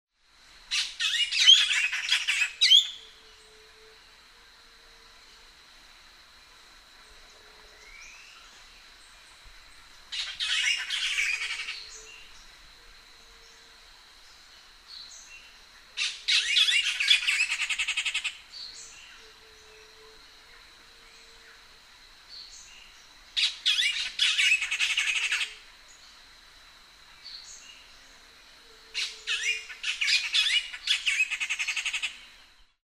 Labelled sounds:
Black-headed Saltator (Saltator atriceps)
- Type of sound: song
- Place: RNP Los Tarrales, Suchitepéquez, Guatemala
- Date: 2024-02-11 07:00